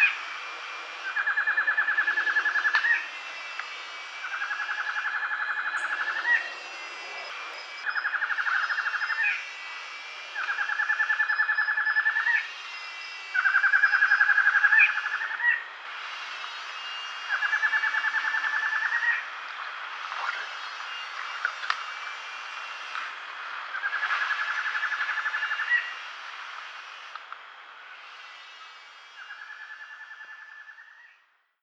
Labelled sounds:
Black-crowned Antshrike (Thamnophilus atrinucha)
- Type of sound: song